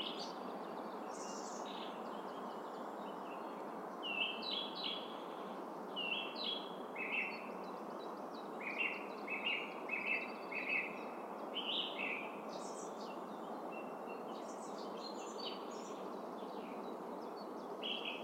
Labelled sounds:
Song Thrush (Turdus philomelos)
- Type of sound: song